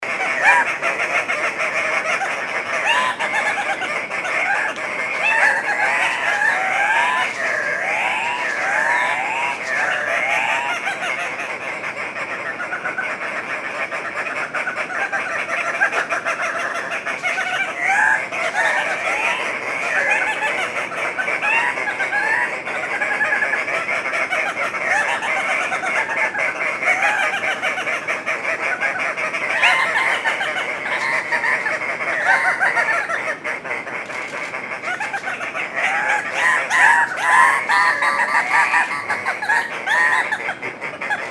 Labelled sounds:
Andean Cock-of-the-rock (Rupicola peruvianus)
- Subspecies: saturatus
- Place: Peru Cock-of-the-Rock Lodge, San Pedro, Pilcopata Road, Dpto. Cusco, Peru
- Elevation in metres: 1480
- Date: 2008-08-28 06:30